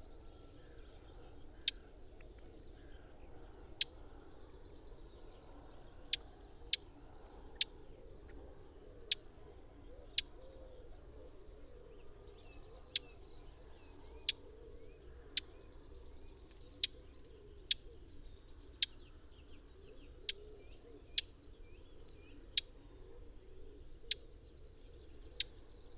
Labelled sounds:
Lesser Whitethroat (Curruca curruca)
- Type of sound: call